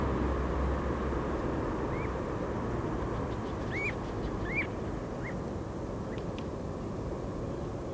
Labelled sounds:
Common Ringed Plover (Charadrius hiaticula)
- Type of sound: call, flight call, nocturnal flight call
- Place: Chesterton, Cambridge, United Kingdom
- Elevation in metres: 10
- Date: 2019-04-30 04:02
- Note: Identified by David Darrell-Lambert, Tim Jones & Rob van Bemmelen